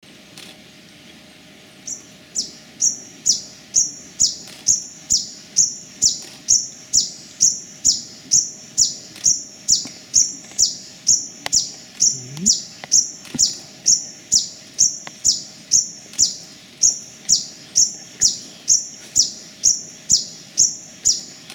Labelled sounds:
Lovely Sunbird (Aethopyga shelleyi)
- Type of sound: song
- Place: Forest near Sabang, Puerto Princesa, Palawan, MIMAROPA, Philippines
- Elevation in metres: 90
- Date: 2015-03-18 14:00
- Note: Singing from a branch just above head height